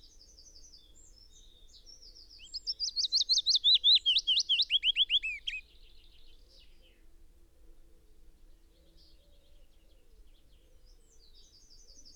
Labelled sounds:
Willow Warbler (Phylloscopus trochilus)
- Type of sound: song